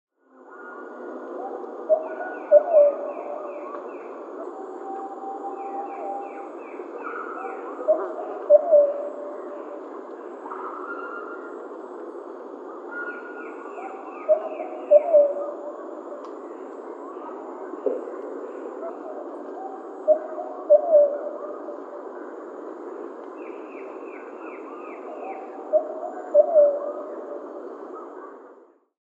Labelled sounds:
Plumbeous Pigeon (Patagioenas plumbea)
- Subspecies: wallacei